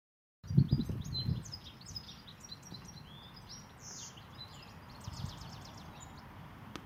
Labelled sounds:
European Goldfinch (Carduelis carduelis)
- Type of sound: song
- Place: V. Fiorentina 17 Opp Distributore Agip (near Arezzo), Provincia di Arezzo, Toscana, Italy
- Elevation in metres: 240
- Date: 2022-05-20 17:00